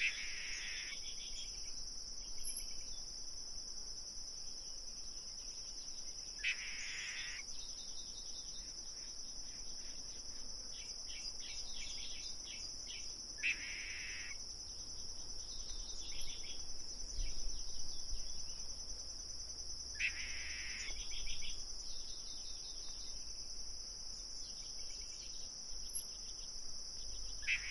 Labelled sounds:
Small Tree Finch (Camarhynchus parvulus)
- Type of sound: song